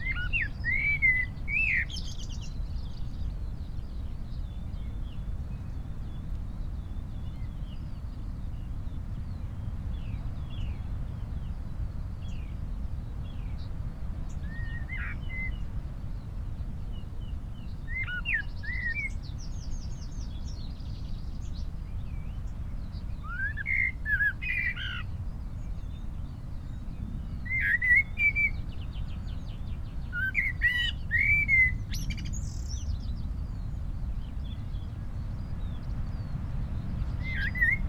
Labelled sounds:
Common Blackbird (Turdus merula)
- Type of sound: song